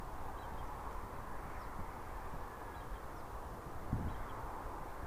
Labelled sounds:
Grey Partridge (Perdix perdix)
- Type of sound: call
- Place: Camphin-en-Pévèle, Nord, Hauts-de-France, France
- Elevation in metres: 50
- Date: 2020-09-12 16:00